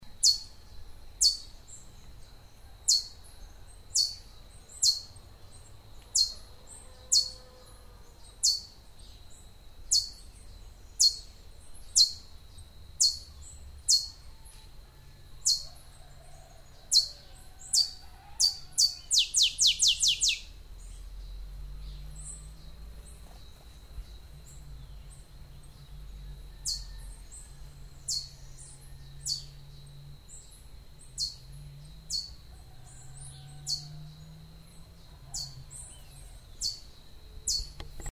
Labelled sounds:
Moustached Brushfinch (Atlapetes albofrenatus)
- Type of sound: call, song
- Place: San Antonio Del Tequendama, Cundinamarca, Colombia
- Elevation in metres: 2000
- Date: 2015-04-26 07:00